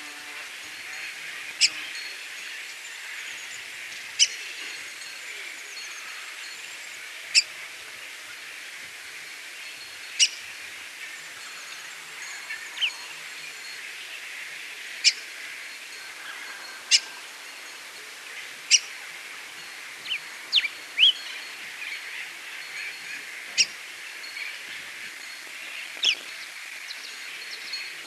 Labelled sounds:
Diuca Finch (Diuca diuca)